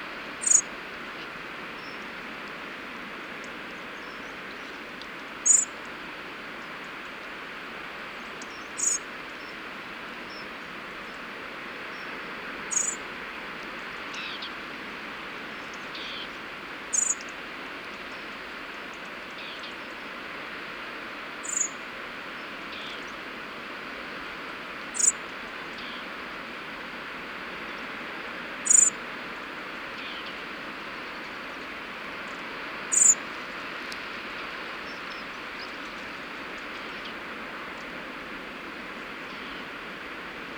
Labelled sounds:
Common Blackbird (Turdus merula)
- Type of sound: flight call
- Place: Arrondissement de Quimper (near Cléden-Cap-Sizun), Finistere, Brittany, France
- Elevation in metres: 50
- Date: 2023-12-23 08:30